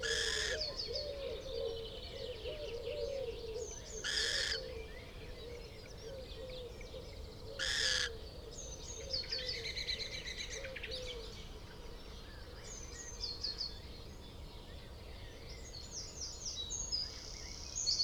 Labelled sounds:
Little Owl (Athene noctua)
- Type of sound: call